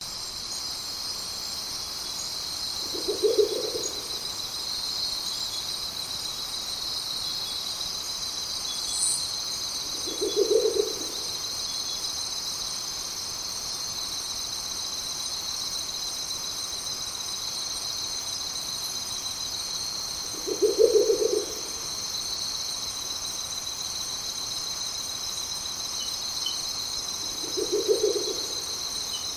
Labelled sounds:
Band-bellied Owl (Pulsatrix melanota)
- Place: Villagarzón, Putumayo, Colombia
- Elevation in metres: 688
- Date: 2021-09-25 21:06